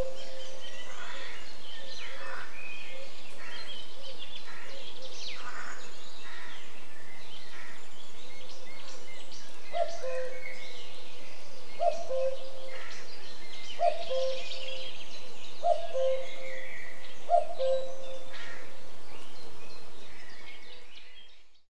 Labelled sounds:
Common Cuckoo (Cuculus canorus)
- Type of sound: call